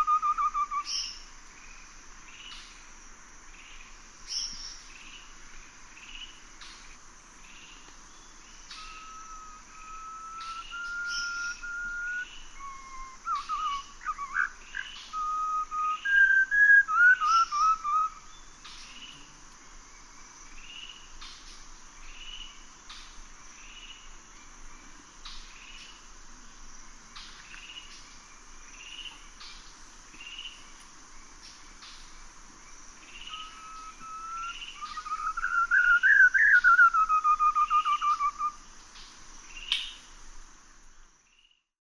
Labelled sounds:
Blue-shouldered Robin-Chat (Cossypha cyanocampter)
- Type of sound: song